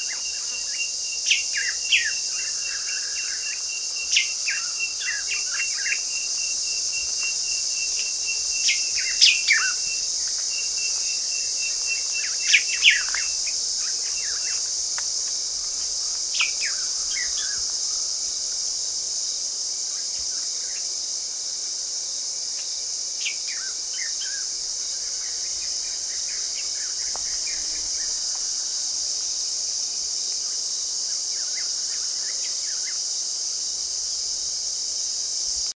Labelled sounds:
Yellow-lored Bristlebill (Bleda notatus)